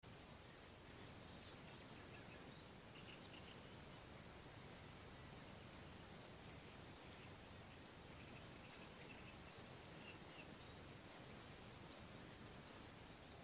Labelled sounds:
Common Grasshopper Warbler (Locustella naevia)
- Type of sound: song
- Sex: male
- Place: El Baix Empordà (near Bellcaire d'Empordà), Girona, Catalonia, Spain
- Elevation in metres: 30
- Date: 2013-05-18 07:00